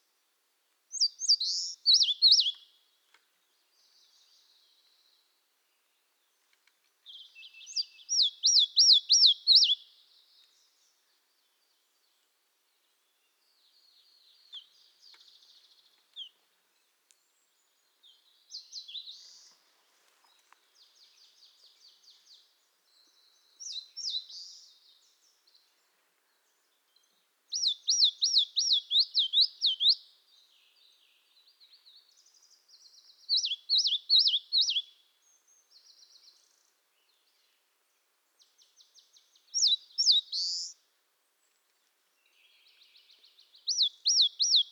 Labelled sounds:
Eastern Crowned Warbler (Phylloscopus coronatus)
- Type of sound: song